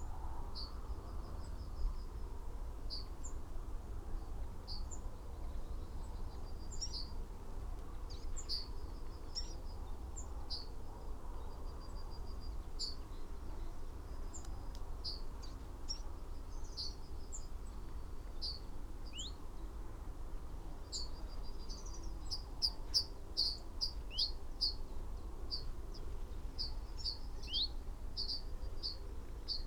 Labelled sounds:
Common Chiffchaff (Phylloscopus collybita)